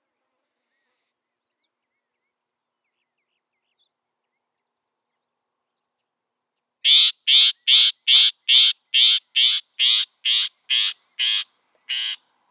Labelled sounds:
Loggerhead Shrike (Lanius ludovicianus)